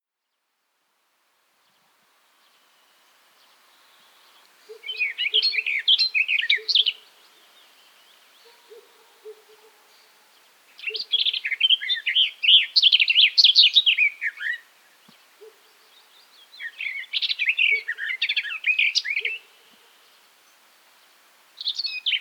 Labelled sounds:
Garden Warbler (Sylvia borin)
- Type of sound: song
- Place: Särna, Dalarna, Sweden
- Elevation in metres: 440
- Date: 2015-06-03 06:30